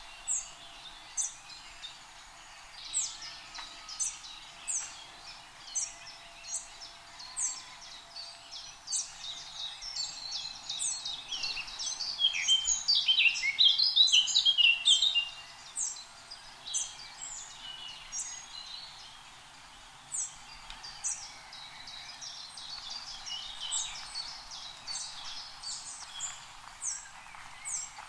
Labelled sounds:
Spotted Flycatcher (Muscicapa striata)
- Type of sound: call
- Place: Westbroek, De Bilt, Utrecht, Netherlands
- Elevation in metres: 0
- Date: 2019-05-20 13:40